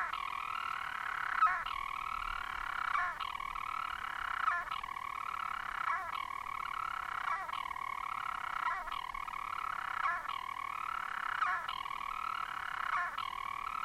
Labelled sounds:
European Storm Petrel (Hydrobates pelagicus)
- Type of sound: song